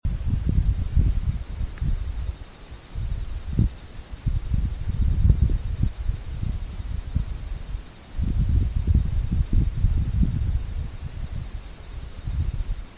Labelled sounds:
Bananaquit (Coereba flaveola)
- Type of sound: call
- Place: Banhado do Maçarico region, Rio Grande, Rio Grande do Sul, Brazil
- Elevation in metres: 9
- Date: 2011-07-08 16:00
- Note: In eucalyptus grove